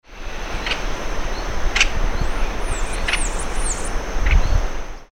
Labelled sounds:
Ringed Kingfisher (Megaceryle torquata)
- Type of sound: call
- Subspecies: torquata
- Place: Peru Limonchayoc, Cusco, Peru
- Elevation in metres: 600
- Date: 2009-10-03 06:45